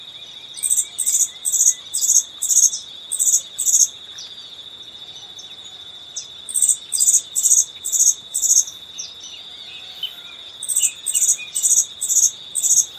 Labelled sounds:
Glittering-throated Emerald (Chionomesa fimbriata)
- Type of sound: song
- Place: Pisicultura - Goiânia, Goiânia, Goiás, Brazil
- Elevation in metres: 700
- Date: 2019-05-21 6:33